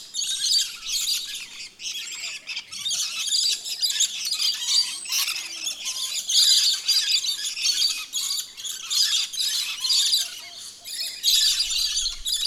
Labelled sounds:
Red-collared Lorikeet (Trichoglossus rubritorquis)
- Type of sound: call